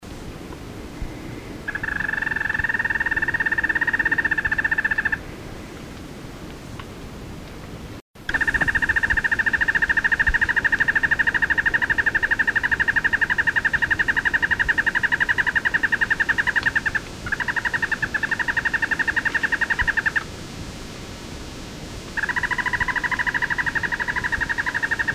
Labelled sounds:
Ash-colored Tapaculo (Myornis senilis)
- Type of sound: low trill
- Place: Pichincha: Loma Yanayacu Polylepis forest, Volcán Pichincha, Ecuador
- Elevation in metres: 3750
- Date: 1992-03-07